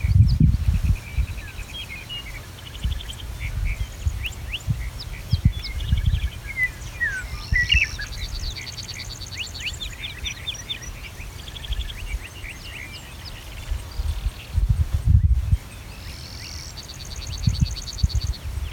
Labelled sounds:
Lark Bunting (Calamospiza melanocorys)
- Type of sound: song